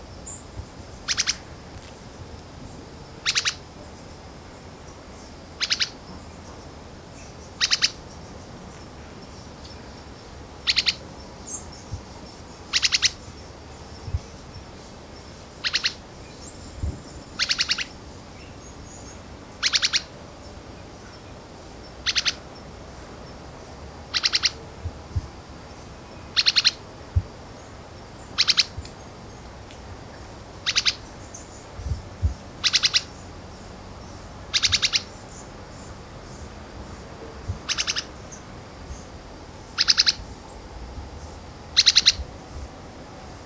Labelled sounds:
Spix's Spinetail (Synallaxis spixi)
- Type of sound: call
- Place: Águas de Santa Bárbara, Águas de Santa Bárbara, São Paulo, Brazil
- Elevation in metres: 550
- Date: 2018-06-13 15:00